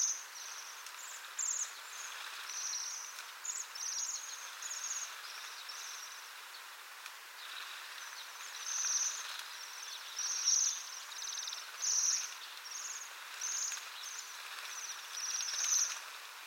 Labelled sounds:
Bohemian Waxwing (Bombycilla garrulus)